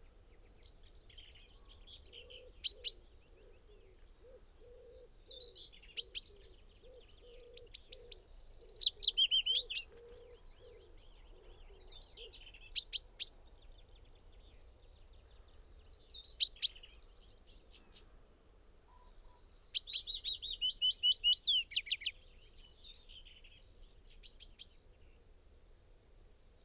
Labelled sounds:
Willow Warbler (Phylloscopus trochilus)
- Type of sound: song